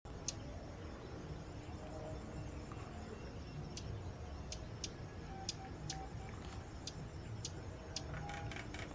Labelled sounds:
Dusky Warbler (Phylloscopus fuscatus)
- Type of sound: call
- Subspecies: fuscatus
- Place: Jaguli Grassland (near Haringhata Farm), Nadia, West Bengal, India
- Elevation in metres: 10
- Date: 2021-01-24 08:30